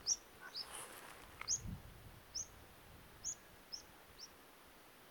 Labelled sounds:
Water Pipit (Anthus spinoletta)
- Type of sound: flight call
- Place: Gmina Stepnica (near Czarnocin), Goleniów County, West Pomeranian Voivodeship, Poland
- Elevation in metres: 0
- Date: 2023-10-27 09:00